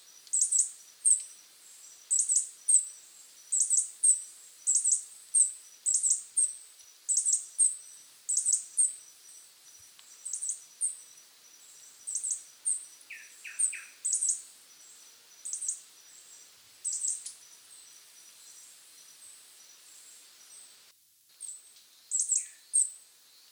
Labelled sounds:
Great-billed Hermit (Phaethornis malaris)